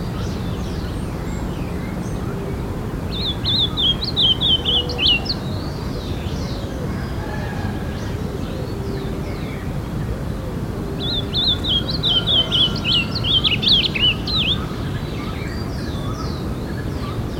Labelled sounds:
Ultramarine Grosbeak (Cyanoloxia brissonii)
- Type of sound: song